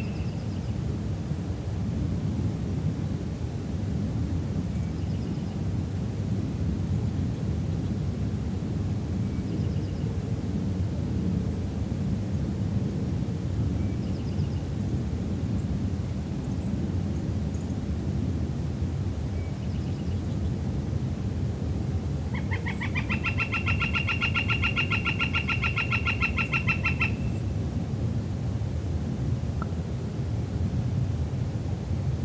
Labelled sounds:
Northern Flicker (Colaptes auratus)
- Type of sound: call